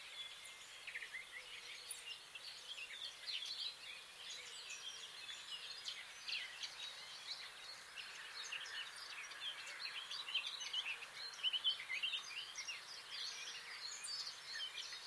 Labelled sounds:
Eurasian Blackcap (Sylvia atricapilla)
- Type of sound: song